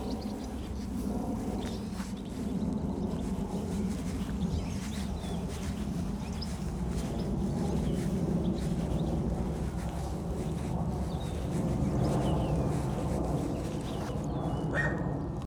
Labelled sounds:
Goldcrest (Regulus regulus)